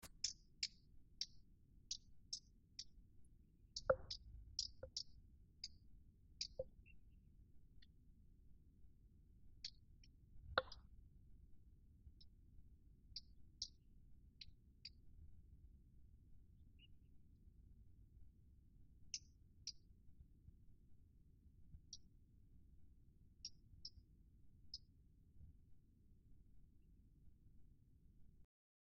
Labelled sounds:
Smoky Warbler (Phylloscopus fuligiventer)
- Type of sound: call
- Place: Dehradun, Dehradun, Uttarakhand, India
- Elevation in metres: 600
- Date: 2013-01-06 11:00
- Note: Bird was seen moving and calling from shrubs of lantana and reeds along the lake. Foraging activity was also observed